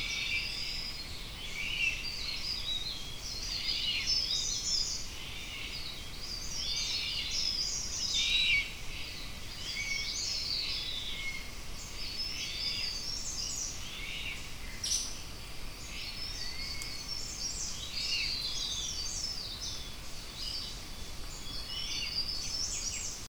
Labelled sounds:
Black Eagle (Ictinaetus malaiensis)
- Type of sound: call